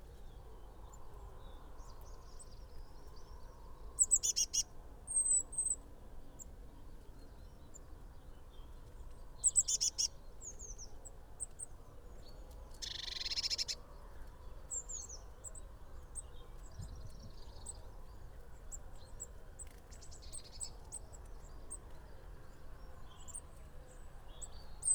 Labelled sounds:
Eurasian Blue Tit (Cyanistes caeruleus)